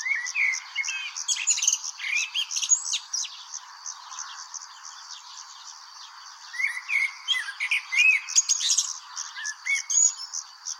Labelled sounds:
Common Blackbird (Turdus merula)